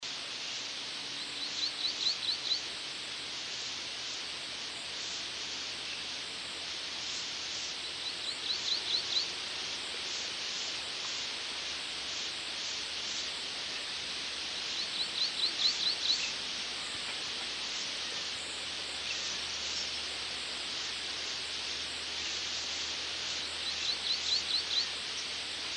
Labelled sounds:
Rufous-crowned Greenlet (Hylophilus poicilotis)
- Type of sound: song
- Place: Cimento Rio Branco, Rio Branco do Sul, Paraná, Brazil
- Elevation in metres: 870
- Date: 1995-02-18 7:20
- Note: DCB 063-16